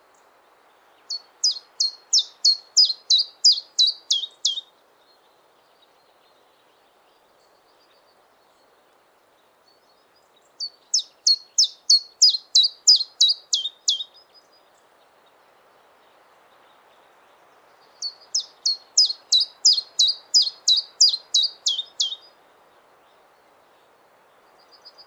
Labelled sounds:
Common Chiffchaff (Phylloscopus collybita)
- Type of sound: song